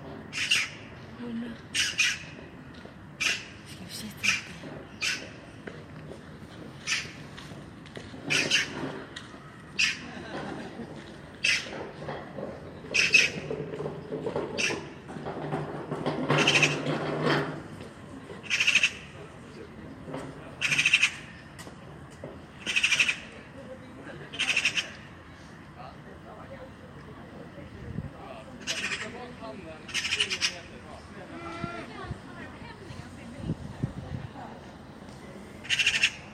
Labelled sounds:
Eurasian Magpie (Pica pica)
- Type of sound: alarm call